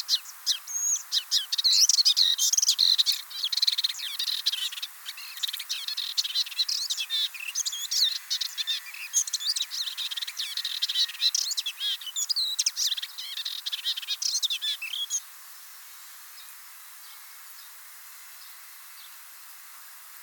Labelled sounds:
Melodious Warbler (Hippolais polyglotta)